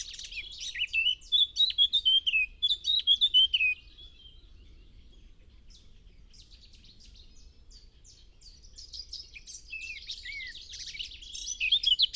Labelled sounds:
Eurasian Blackcap (Sylvia atricapilla)
- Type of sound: song